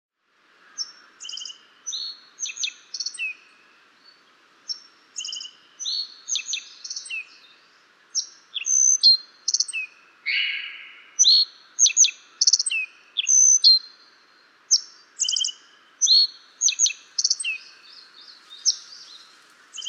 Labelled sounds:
Black-faced Bunting (Emberiza spodocephala)
- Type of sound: song
- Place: Oketo Lake forest, Hokkaido, Japan
- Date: 2015-06-01 15:30